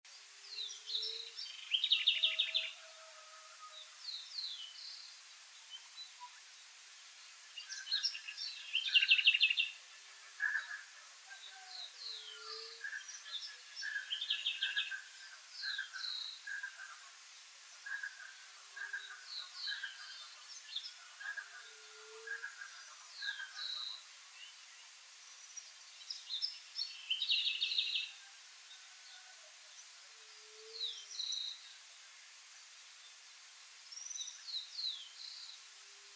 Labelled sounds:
House Wren (Troglodytes aedon)
- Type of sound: dawn song
- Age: adult
- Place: Apolo, Franz Tamayo, La Paz Department, Bolivia
- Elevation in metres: 1400
- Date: 2023-10-26 05:48
- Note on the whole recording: different from the one recorded earlier; before sunrise/dawn song; T. a. rex??